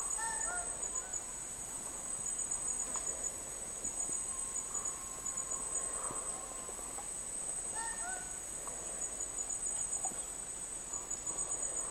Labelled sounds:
Greater Bird-of-paradise (Paradisaea apoda)
- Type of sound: call